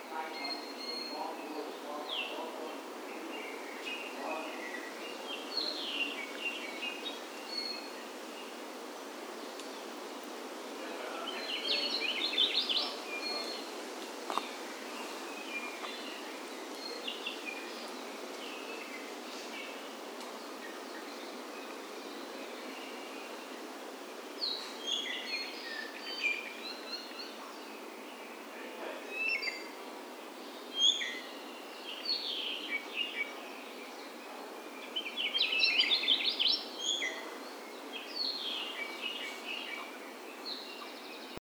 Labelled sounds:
Akiapolaau (Hemignathus wilsoni)